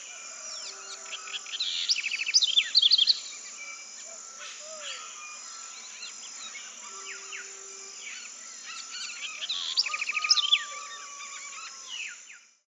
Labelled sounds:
House Wren (Troglodytes aedon)